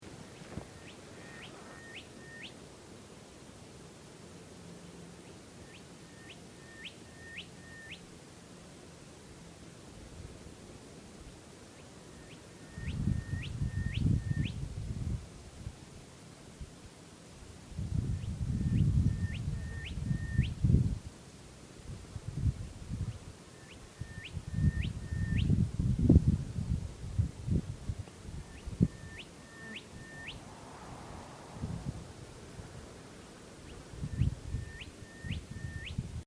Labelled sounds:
Gilbert's Whistler (Pachycephala inornata)
- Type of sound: song
- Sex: male
- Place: Paynes Find, Western Australia, Australia
- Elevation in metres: 400
- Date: 2013-11-10 06:48
- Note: Call unedited. Male calling from dense mallee scrub